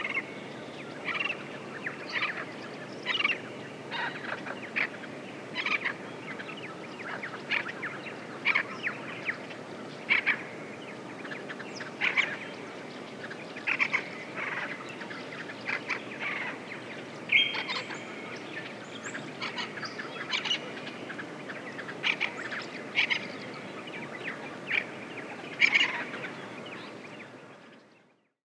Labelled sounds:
Brown Falcon (Falco berigora)
- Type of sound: call